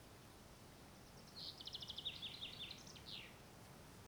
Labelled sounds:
Common Chaffinch (Fringilla coelebs)
- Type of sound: song
- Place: Gmina Góra (near Radosław), górowski, Dolnośląskie, Poland
- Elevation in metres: 80
- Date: 2021-04-04 14:12
- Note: Small tree group (mainly poplar) in the small river valley surrounded by meadows. Recorder Zoom H1n. No edit